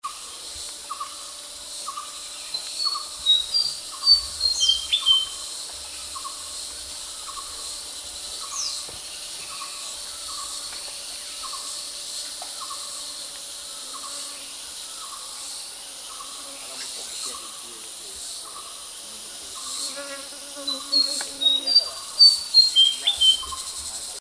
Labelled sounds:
White-browed Fantail (Rhipidura aureola)
- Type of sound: song
- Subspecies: burmanica
- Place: Kaeng Krachan National Park, KM 26-29, Phetchaburi, Thailand
- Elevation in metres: 750
- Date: 2012-01-25